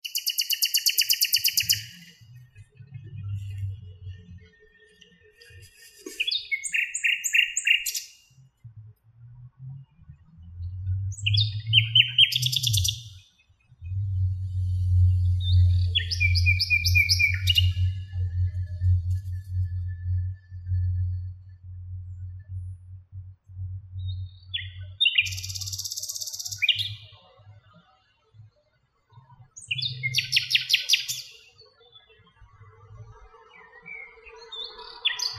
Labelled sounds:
Common Nightingale (Luscinia megarhynchos)
- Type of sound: song
- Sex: male
- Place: Berlin, Berlin, Germany
- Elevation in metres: 40
- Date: 2013-04-24 20:30
- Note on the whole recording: Nightingale singing at dusk, hidden in shrubs between Bachstr. and S-Bahn tracks. This recording was filtered for street noise and wind